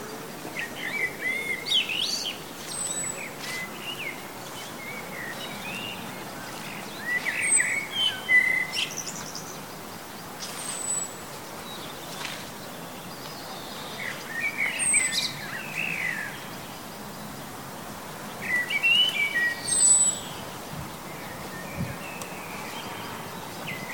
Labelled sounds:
Common Blackbird (Turdus merula)
- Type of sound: song